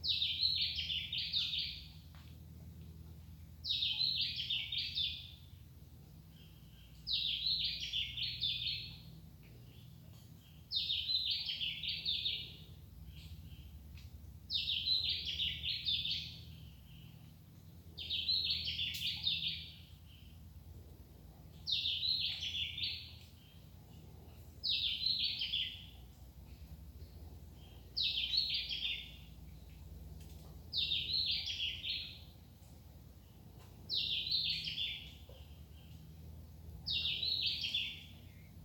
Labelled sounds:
Lemon-bellied Flyrobin (Microeca flavigaster)
- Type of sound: song